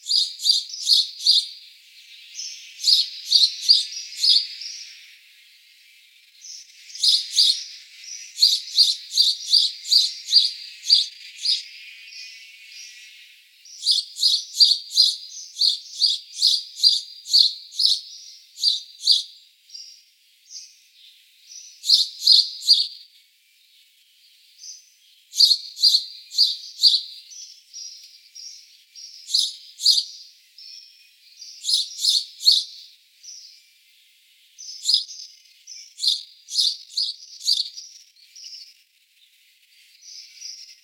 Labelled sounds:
House Sparrow (Passer domesticus)